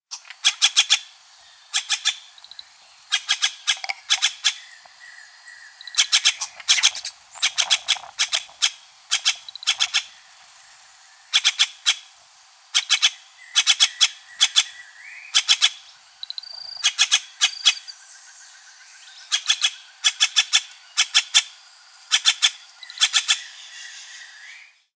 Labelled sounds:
White-tailed Jay (Cyanocorax mystacalis)
- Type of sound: call
- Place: Macara - Sozoranga, Loja, Ecuador
- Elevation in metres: 600
- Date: 1993-12-22
- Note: ID certainty 100%. (Archiv. tape 23 side B track 13 seq. A)